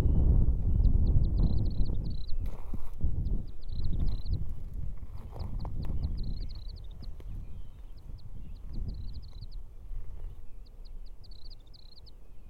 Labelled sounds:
Buff-winged Cinclodes (Cinclodes fuscus)
- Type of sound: song